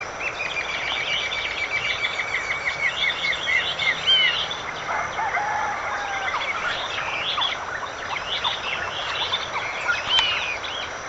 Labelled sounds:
Straight-billed Woodcreeper (Dendroplex picus)
- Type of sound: song
- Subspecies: saturatior
- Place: Bachaquero, Venezuela
- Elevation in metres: 0
- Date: 2013-03-16 07:30